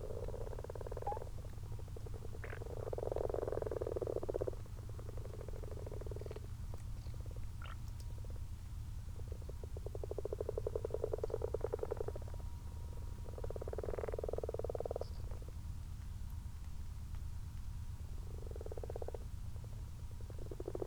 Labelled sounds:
Common Frog (Rana temporaria)
- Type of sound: advertisement call